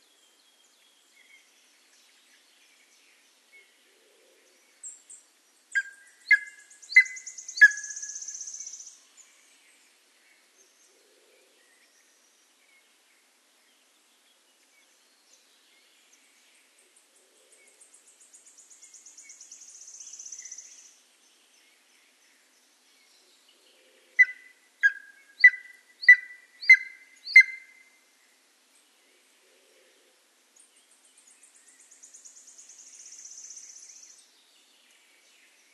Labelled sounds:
Greater Spotted Eagle (Clanga clanga)
- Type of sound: call